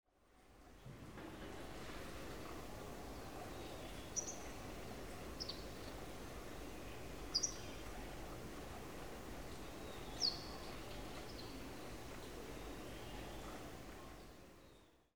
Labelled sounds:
White Wagtail (Motacilla alba)
- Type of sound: call, flight call
- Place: Tianlin Community, Shanghai, China
- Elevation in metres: 0
- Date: 2022-05-07 16:09
- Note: Tascam DR-44WL as a birdsong monitor